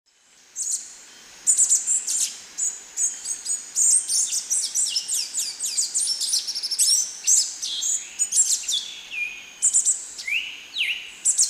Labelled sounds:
Ochre-breasted Tanager (Chlorothraupis stolzmanni)
- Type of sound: dawn song
- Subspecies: dugandi
- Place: Esmeraldas: Cooperativa Nueva Aurora, Río Guadero, Ecuador
- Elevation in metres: 450
- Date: 2001-04-23